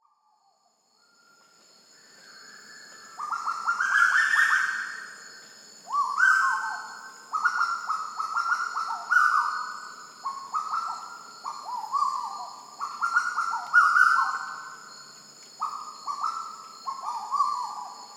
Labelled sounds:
Black-billed Koel (Eudynamys melanorhynchus)
- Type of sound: call
- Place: Sulawesi: Tangkoko lowlands, Indonesia
- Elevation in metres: 30
- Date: 2018-05-04 18:00